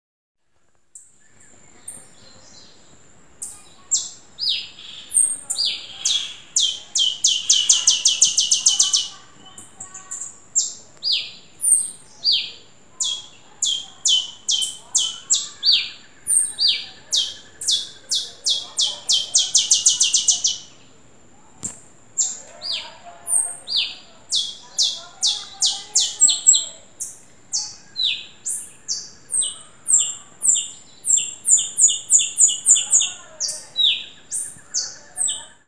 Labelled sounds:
Olive Sparrow (Arremonops rufivirgatus)
- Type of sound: call, song
- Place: Paquera, Puntarenas, Costa Rica
- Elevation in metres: 50
- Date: 2016-06-14 08:30